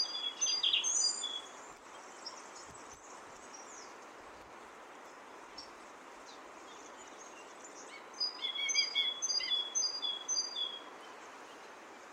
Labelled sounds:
Song Thrush (Turdus philomelos)
- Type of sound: song